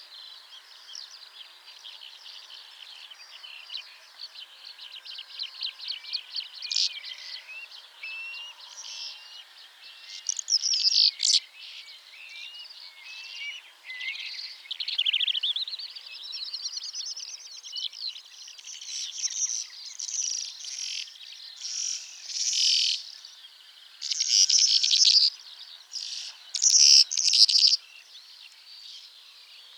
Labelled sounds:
Calandra Lark (Melanocorypha calandra)